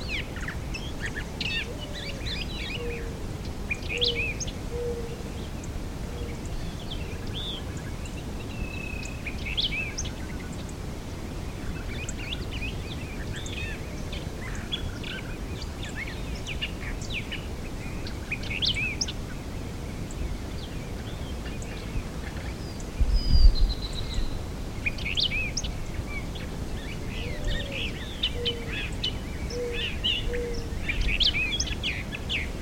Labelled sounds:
White-eyed Vireo (Vireo griseus)
- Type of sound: song